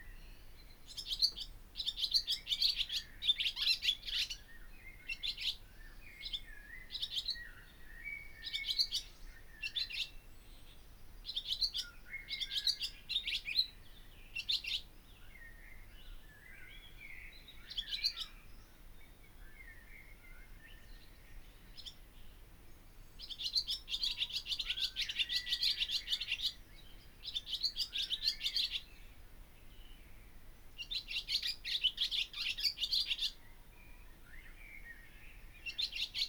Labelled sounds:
Barn Swallow (Hirundo rustica)
- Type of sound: song